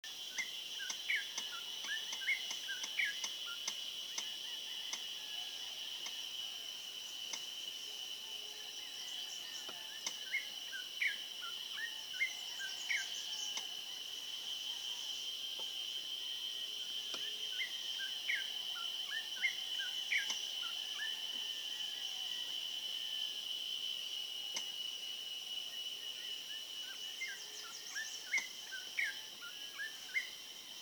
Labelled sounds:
Red-throated Ant Tanager (Habia fuscicauda)
- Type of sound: song
- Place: Finca Cashapa (Sector Las Urupas), Rio Amarillo, Santa Rita, Copan, Honduras
- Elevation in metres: 800
- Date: 2015-04-04 05:30